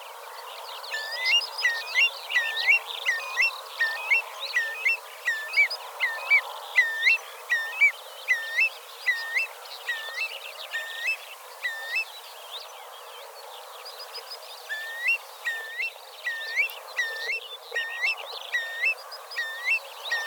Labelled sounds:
Eurasian Curlew (Numenius arquata)
- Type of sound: call